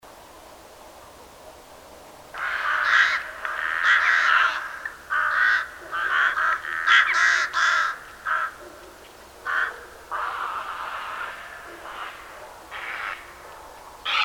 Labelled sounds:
Rook (Corvus frugilegus)
- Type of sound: call
- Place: Nieporęt (near Rynia), Legionowo County, Mazowieckie, Poland
- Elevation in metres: 70
- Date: 2012-11-26 11:00